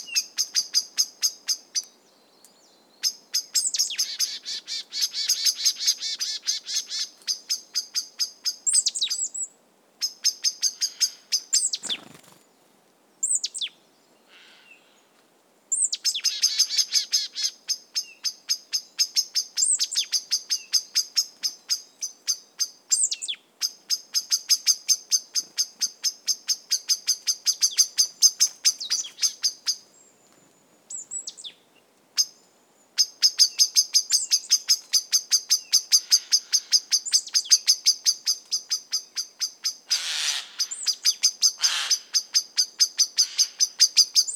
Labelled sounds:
Common Blackbird (Turdus merula)